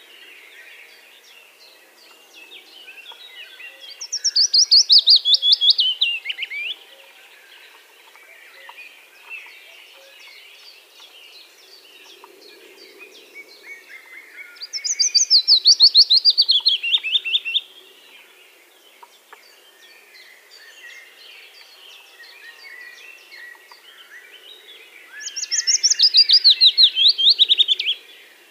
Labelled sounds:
Willow Warbler (Phylloscopus trochilus)
- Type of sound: song